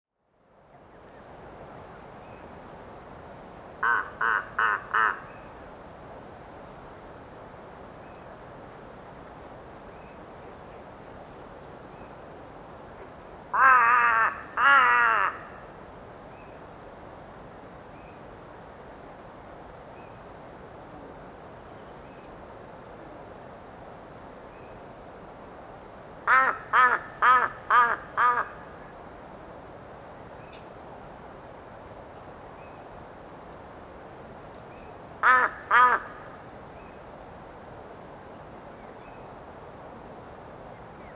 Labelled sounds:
Large-billed Crow (Corvus macrorhynchos)
- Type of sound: call
- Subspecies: intermedius
- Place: near Ghopte, Bagmati, Central Region, Nepal
- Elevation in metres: 3400
- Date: 2023-03-08 09:30